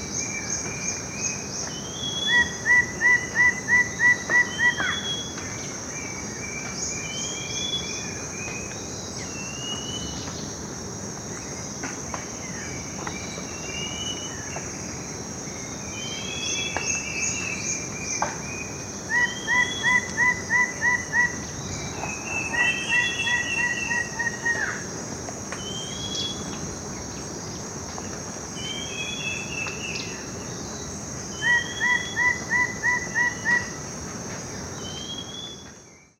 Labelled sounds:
Plain-winged Antshrike (Thamnophilus schistaceus)
- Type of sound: duet